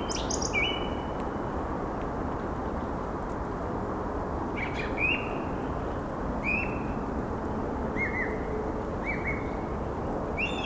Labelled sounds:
Song Thrush (Turdus philomelos)
- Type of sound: song